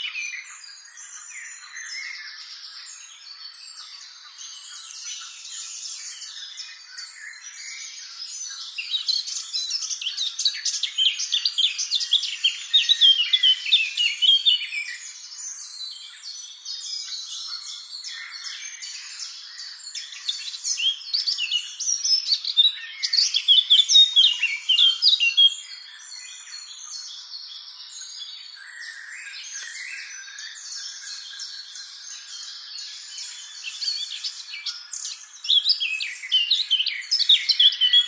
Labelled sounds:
Eurasian Blackcap (Sylvia atricapilla)
- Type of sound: song